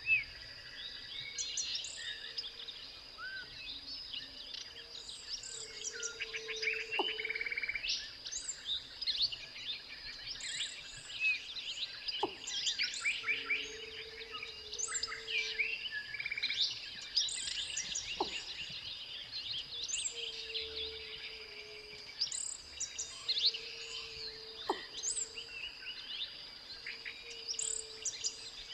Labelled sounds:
Lesser Roadrunner (Geococcyx velox)
- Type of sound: call